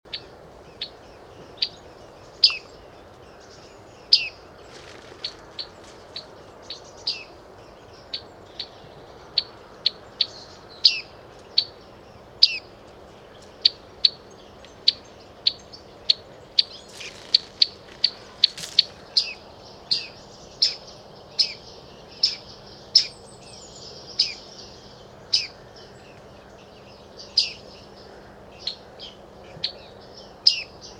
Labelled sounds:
Bearded Reedling (Panurus biarmicus)
- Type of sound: call, flight call
- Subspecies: biarmicus
- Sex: male
- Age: adult
- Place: Uisge Tatha, Errol, Perth and Kinross, Scotland, United Kingdom
- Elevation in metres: 10
- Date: 2021-12-21 10:00
- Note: Adult male calling from reeds